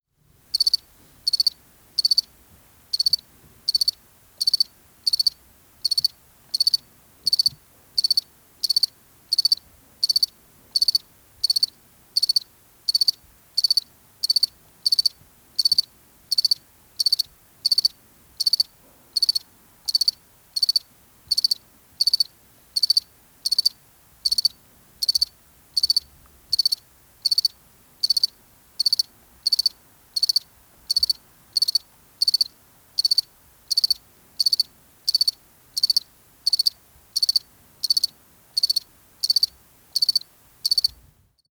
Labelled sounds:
Field Cricket (Gryllus campestris)
- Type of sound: calling song
- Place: Cordes-sur-Ciel, Tarn, Occitanie, France
- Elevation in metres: 260
- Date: 2022-03-12 19:50
- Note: Same individual as XC786478. sd702 + mkh8070